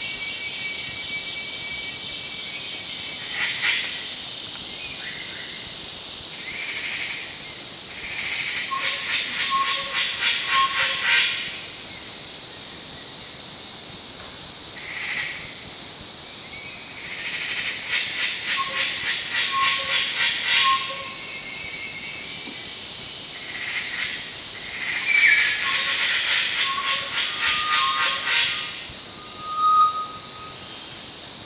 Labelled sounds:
Bornean Black Magpie (Platysmurus aterrimus)
- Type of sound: call